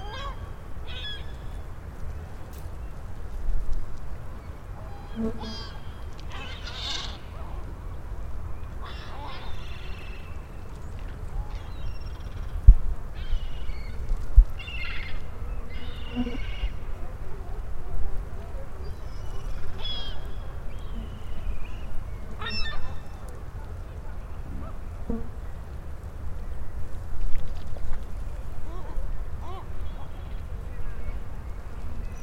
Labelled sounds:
California Gull (Larus californicus)
- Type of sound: call